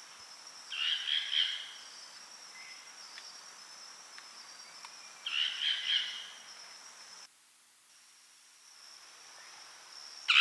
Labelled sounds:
Pernambuco Foliage-gleaner (Automolus lammi)
- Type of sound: song